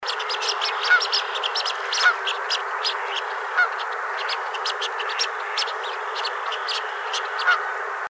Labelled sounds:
Blue-winged Teal (Spatula discors)
- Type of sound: call
- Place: Orland Grassland, Cook County, Illinois, United States
- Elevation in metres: 220
- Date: 2016-04-17 06:30